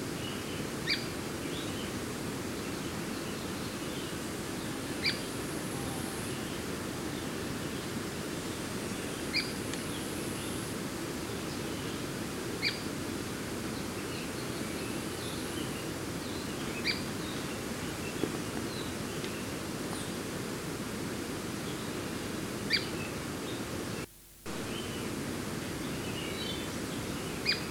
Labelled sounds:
Sulphur-bellied Tyrannulet (Mecocerculus minor)
- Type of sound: dawn song